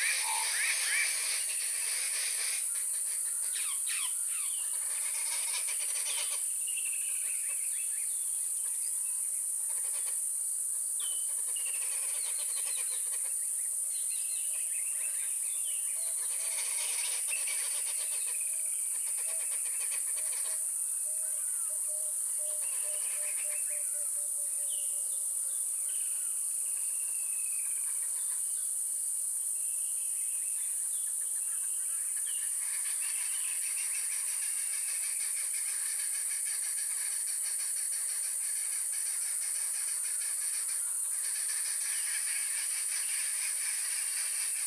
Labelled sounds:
Green Wood Hoopoe (Phoeniculus purpureus)
- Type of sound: call